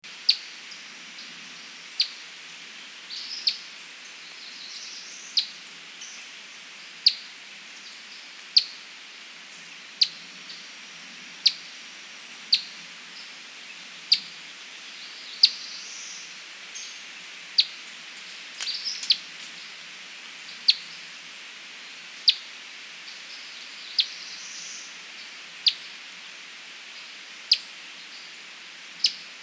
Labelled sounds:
Kentucky Warbler (Geothlypis formosa)
- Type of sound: call
- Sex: male
- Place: Brown County State Park, Brown County, Indiana, United States
- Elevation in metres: 280
- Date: 2017-07-07 11:35
- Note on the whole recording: Typical calls given in alarm by an adult male with nearby fledglings